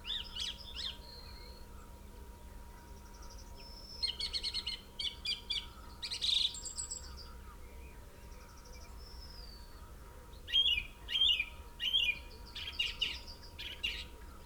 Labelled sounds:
Song Thrush (Turdus philomelos)
- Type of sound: song